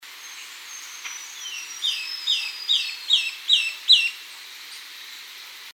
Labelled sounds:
Rufous Gnateater (Conopophaga lineata)
- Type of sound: song
- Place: Teresopolis. Alto da Posse, Brazil
- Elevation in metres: 900
- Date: 2001-03-13 09:45
- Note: Montane forest. This is the slow song heard in the northeast of the range of this subspecies